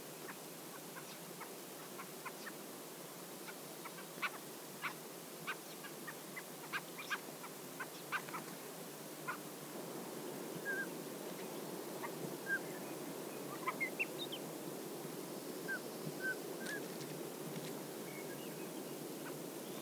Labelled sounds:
Canada Jay (Perisoreus canadensis)